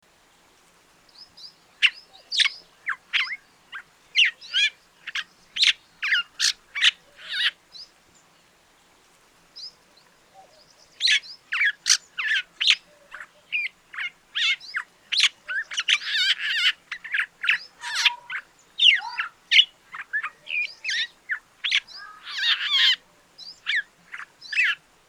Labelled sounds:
Greater Blue-eared Starling (Lamprotornis chalybaeus)
- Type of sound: song
- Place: Jemma Valley, Ethiopia
- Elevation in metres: 1500
- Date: 2014-12-20 11:45